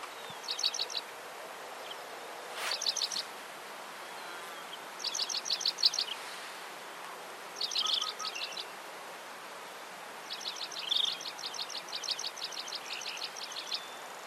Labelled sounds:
African Pipit (Anthus cinnamomeus)
- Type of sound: flight call
- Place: Grahamstown, Western District, Eastern Cape, South Africa
- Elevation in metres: 480
- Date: 2019-04-28 10:00
- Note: Bird seen displaying and calling in flight with the longer call at the end when it was descending to the ground. Displaying was over a wide open plain in autumn